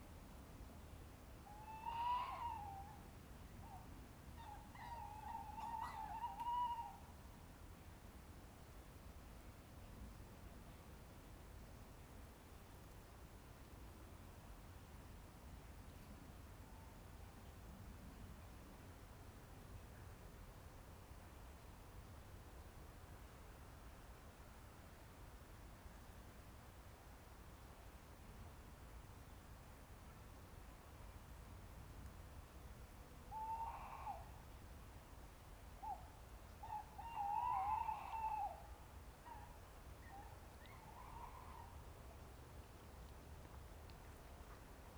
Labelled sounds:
Tawny Owl (Strix aluco)
- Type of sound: song